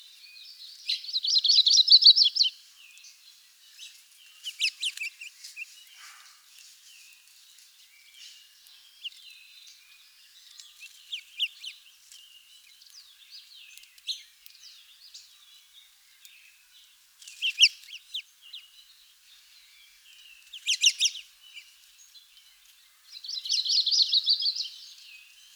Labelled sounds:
Audubon's Warbler (Setophaga auduboni)
- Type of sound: call, song
- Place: Mx, Distrito Federal, Lomas de Bezares, Calle Colina, Mexico
- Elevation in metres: 2400
- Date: 2019-04-14 08:30
- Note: wildtronic mono amplified Tascam DR05 male in full breeding plumage